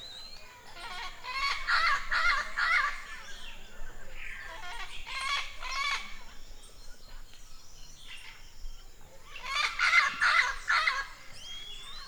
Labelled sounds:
Yellow-crowned Amazon (Amazona ochrocephala)
- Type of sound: song